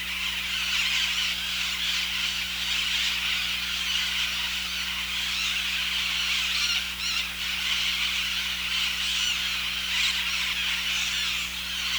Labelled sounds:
Blue-crowned Parakeet (Thectocercus acuticaudatus)
- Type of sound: flight call